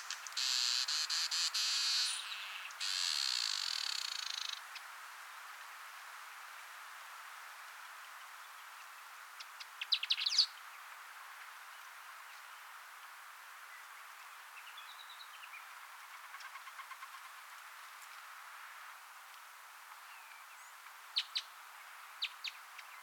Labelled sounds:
Southern Masked Weaver (Ploceus velatus)